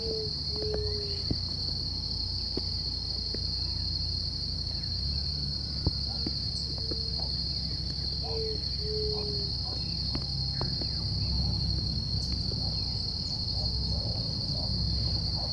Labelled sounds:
White-tipped Dove (Leptotila verreauxi)
- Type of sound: song
- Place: Carlos Pellegrini, Corrientes, Argentina
- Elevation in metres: 70
- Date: 2017-03-30 07:00